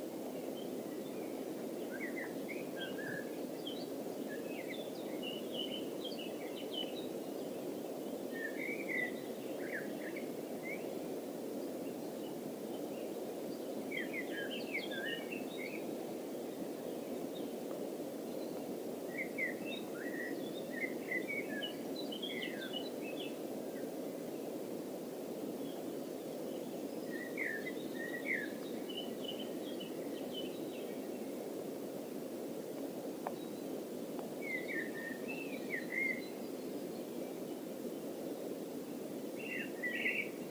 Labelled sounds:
Common Blackbird (Turdus merula)
- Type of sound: song